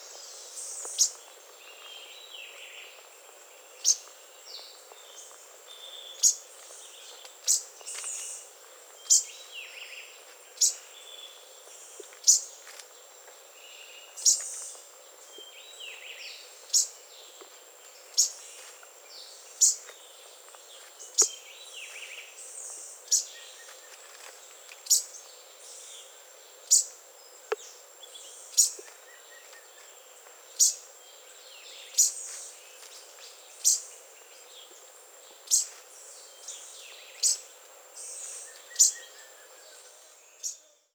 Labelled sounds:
Speckle-breasted Wren (Pheugopedius sclateri)
- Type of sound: begging call
- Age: juvenile
- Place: Ayampe river valley, Ecuador
- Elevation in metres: 80
- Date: 2023-01-27 09:00